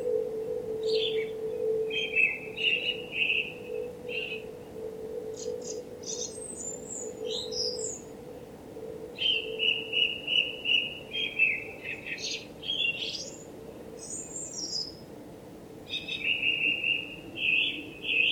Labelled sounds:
Song Thrush (Turdus philomelos)
- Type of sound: song